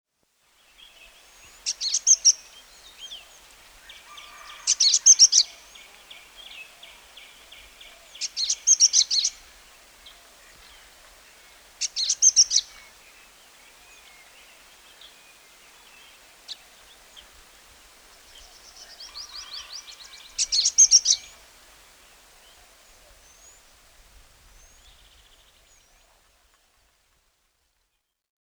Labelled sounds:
Grey-breasted Prinia (Prinia hodgsonii)
- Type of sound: song
- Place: Tmat Boey, Preah Vihear Province, Cambodia
- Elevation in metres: 100